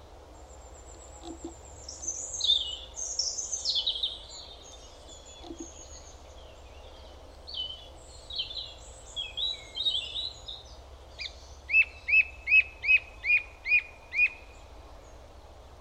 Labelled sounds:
Song Thrush (Turdus philomelos)
- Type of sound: song